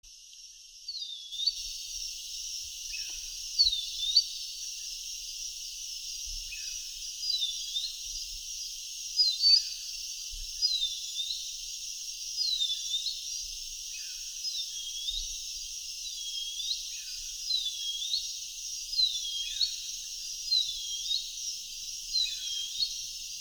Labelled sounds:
Band-winged Nightjar (Systellura longirostris)
- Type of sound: song
- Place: complexo cárstico rio da Conceição, Taguatinga, Tocantins, Brazil
- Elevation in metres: 550
- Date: 2013-09-28 05:30